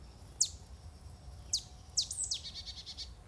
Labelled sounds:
Marsh Tit (Poecile palustris)
- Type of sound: alarm call, call
- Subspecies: dresseri
- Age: adult
- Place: Rutland, England, United Kingdom
- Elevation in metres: 90
- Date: 2024-05-02 08:30
- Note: Calls from bird at edge of woodland, probably in reaction to nearby dog